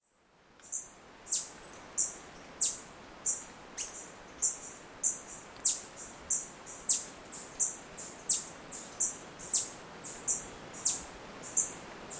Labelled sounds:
Violet Sabrewing (Campylopterus hemileucurus)
- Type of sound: song
- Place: Monte Verde Cloud Forest Reserve, Costa Rica
- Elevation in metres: 1700
- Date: 2015-07-20 14:30
- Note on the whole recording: Lek on edge of trail; several birds evident. All calling incessantly, from low perches. No flying or antagonism between males present